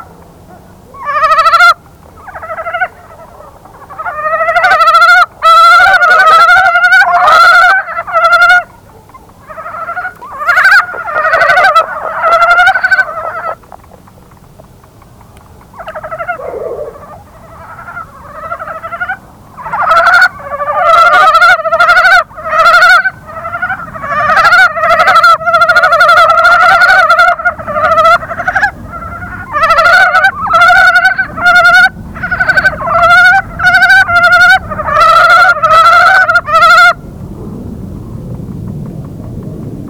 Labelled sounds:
Dybovsky's Frog (Rana dybowskii)
- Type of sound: advertisement call